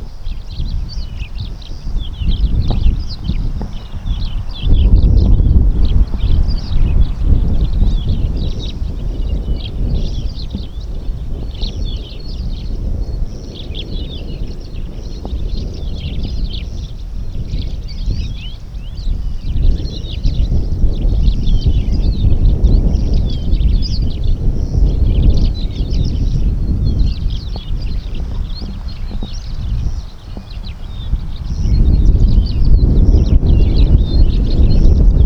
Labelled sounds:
Melodious Lark (Mirafra cheniana)